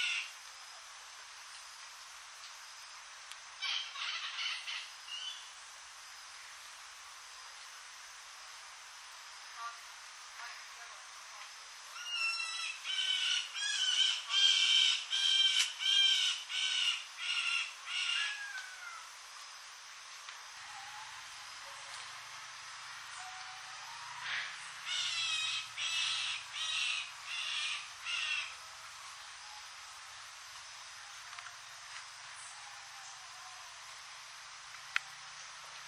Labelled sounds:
Yellow-headed Caracara (Milvago chimachima)
- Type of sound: alarm call